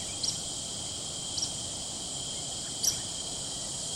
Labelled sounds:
Pied Kingfisher (Ceryle rudis)
- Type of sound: call
- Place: Hwange, Matabeleland North, Zimbabwe
- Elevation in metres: 950
- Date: 2014-11-17 19:00